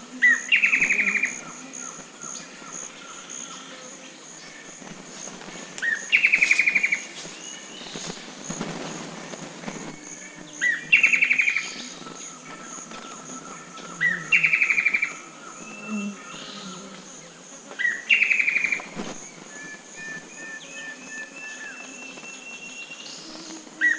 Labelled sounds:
Blue-necked Jacamar (Galbula cyanicollis)
- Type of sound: song